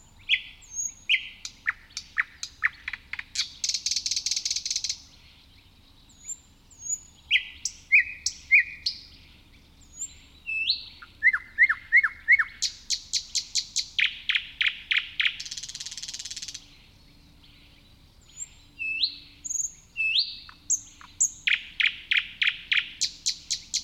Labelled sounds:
Thrush Nightingale (Luscinia luscinia)
- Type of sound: song